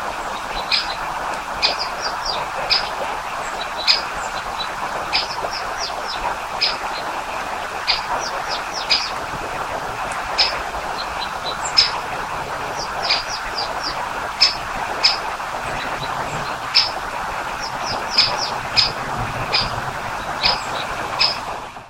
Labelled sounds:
Great Spotted Woodpecker (Dendrocopos major)
- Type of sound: call